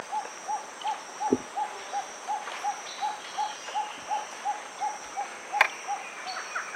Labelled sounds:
Black-tailed Trogon (Trogon melanurus)
- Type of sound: song
- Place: Montsinéry-Tonnegrande, Rivière des Cascades, French Guiana
- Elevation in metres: 10
- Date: 2018-12-16 09:30